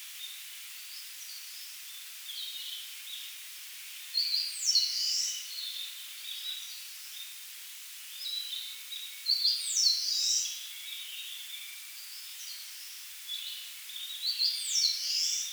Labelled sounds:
Eastern Crowned Warbler (Phylloscopus coronatus)
- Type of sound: song